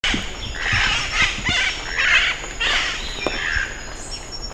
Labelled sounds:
Red-masked Parakeet (Psittacara erythrogenys)
- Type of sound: flight call
- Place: Pichincha, Ecuador
- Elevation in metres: 170
- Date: 2014-07-02 08:00